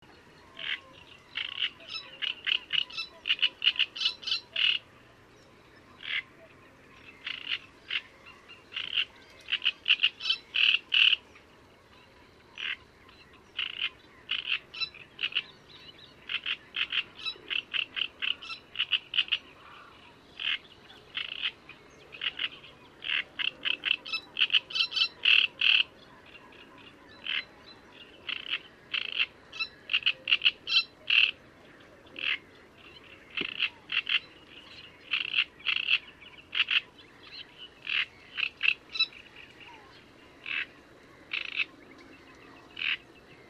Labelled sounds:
Great Reed Warbler (Acrocephalus arundinaceus)
- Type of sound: song
- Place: Cudrefin VD, Switzerland
- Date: 2007-05-10